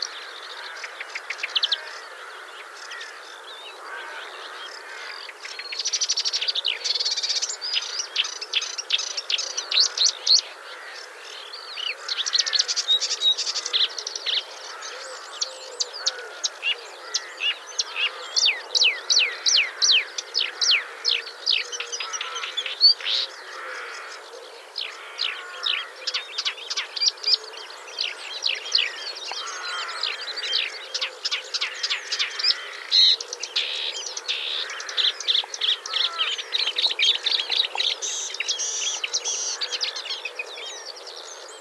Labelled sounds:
Marsh Warbler (Acrocephalus palustris)
- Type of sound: song